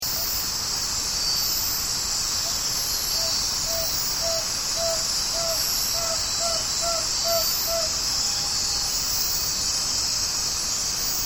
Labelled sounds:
Tawny-bellied Screech Owl (Megascops watsonii)
- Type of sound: song
- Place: Sachavacayoc Lodge, Tambopata, Peru
- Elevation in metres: 270
- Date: 2003-10-01 20:30